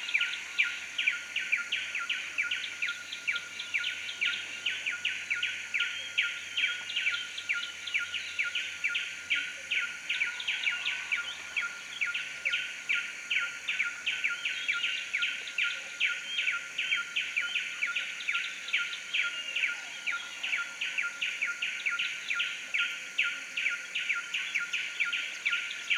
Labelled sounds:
Pin-striped Tit-Babbler (Mixornis gularis)
- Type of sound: song